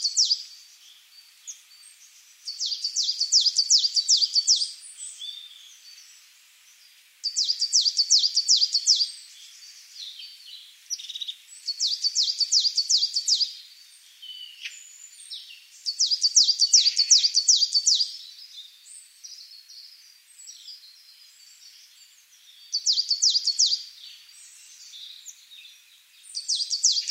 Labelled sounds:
Coal Tit (Periparus ater)
- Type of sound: song